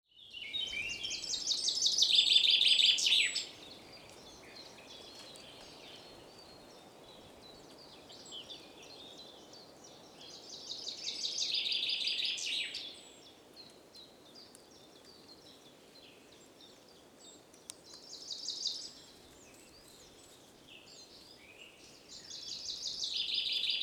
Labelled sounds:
Common Chaffinch (Fringilla coelebs)
- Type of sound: song
- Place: Krainya Martynka, Irshavs'kyi district, Zakarpattia Oblast, Ukraine
- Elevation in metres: 850
- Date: 2023-05-01 15:50